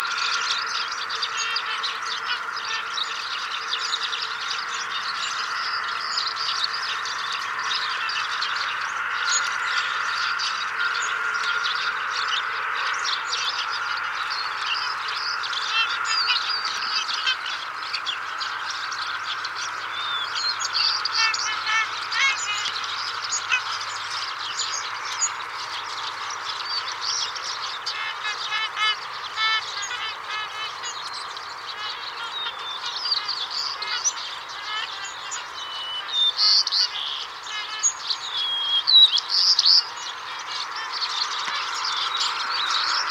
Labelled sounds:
Trumpeter Swan (Cygnus buccinator)
- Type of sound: call
- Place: Rivers Township (near West Alton), St. Charles County, Missouri, United States
- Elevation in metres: 130
- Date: 2019-12-23 10:43